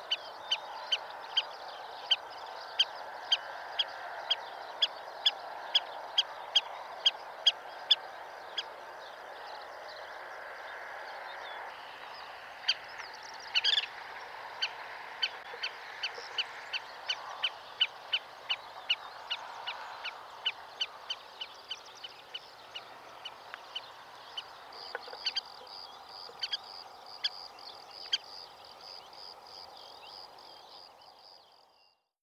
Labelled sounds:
Collared Pratincole (Glareola pratincola)